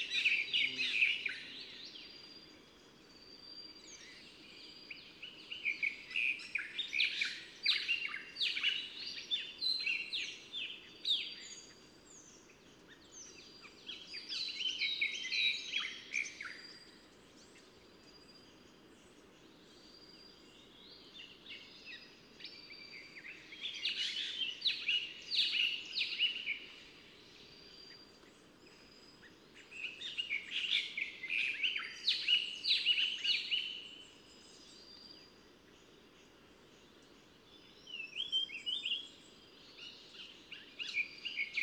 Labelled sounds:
Bronzed Drongo (Dicrurus aeneus)
- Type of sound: song